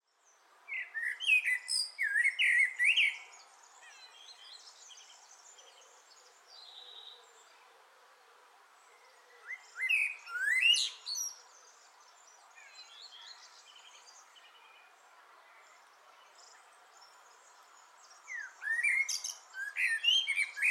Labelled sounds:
Common Blackbird (Turdus merula)
- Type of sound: song
- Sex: male
- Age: adult
- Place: South Park (near Głogów), Dolnośląskie Voivodeship, Poland
- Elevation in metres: 110
- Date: 2023-05-14 10:50
- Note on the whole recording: the old park, such as: XC809768